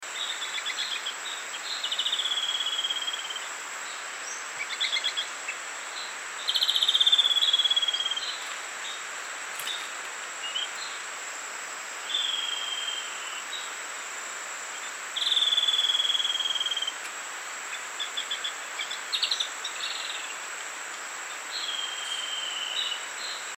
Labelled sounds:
Sapayoa (Sapayoa aenigma)
- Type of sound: song
- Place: Cerro Pirre (middle), Panama
- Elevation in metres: 600
- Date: 2016-12-12